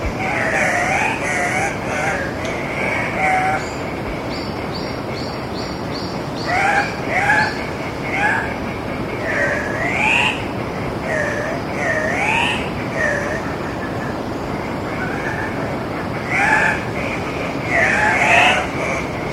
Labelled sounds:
Andean Cock-of-the-rock (Rupicola peruvianus)
- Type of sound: calling at lek